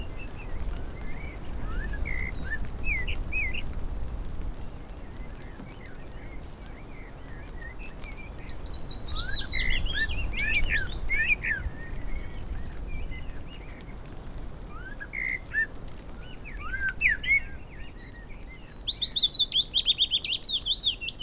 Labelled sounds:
Common Blackbird (Turdus merula)
- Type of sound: song
- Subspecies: merula
- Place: Ryedale District, (near Helperthorpe), North Yorkshire, England, United Kingdom
- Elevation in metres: 80
- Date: 2020-06-14 06:34